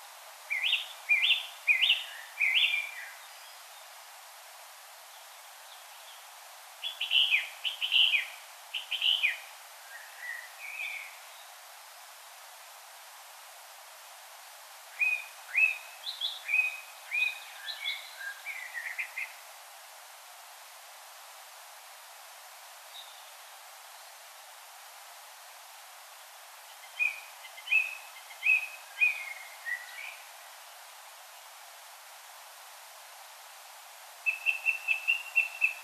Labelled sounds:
Song Thrush (Turdus philomelos)
- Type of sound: song